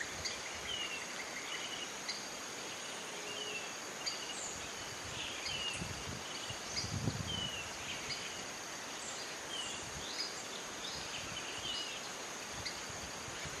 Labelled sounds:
Blue-naped Chlorophonia (Chlorophonia cyanea)
- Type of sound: call
- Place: Cotiporã, Rio Grande do Sul, Brazil
- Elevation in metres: 600
- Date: 2013-02-24 17:00